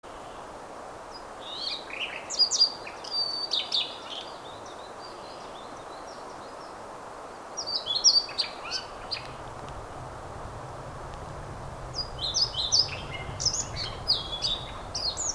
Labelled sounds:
Siberian Rubythroat (Calliope calliope)
- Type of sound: song
- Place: Momskiy Natsional'nyy Ulus, Sakha Republic, Russian Federation
- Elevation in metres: 420
- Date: 2021-06-17 07:30